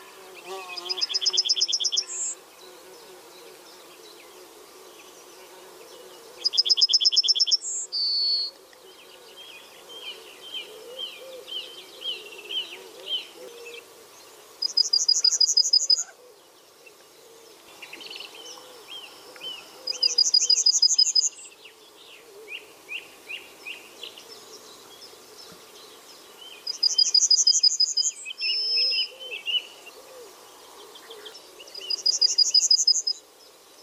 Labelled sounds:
Yellowhammer (Emberiza citrinella)
- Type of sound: song
- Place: Sentier des Falaises (near Plouha), Côtes-d'Armor, Bretagne, France
- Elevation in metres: 60
- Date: 2021-06-27 09:00